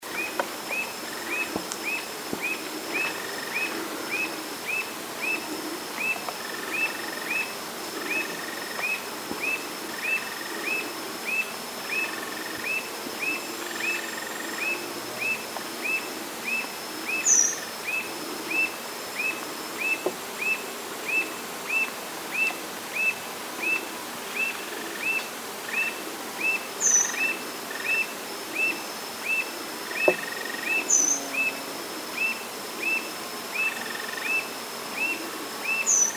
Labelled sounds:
Rufous-tailed Jacamar (Galbula ruficauda)
- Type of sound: call
- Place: Chapada Diamantina. APA de Marimbus-Iraquara, Brazil
- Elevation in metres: 320
- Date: 1999-05-07 08:40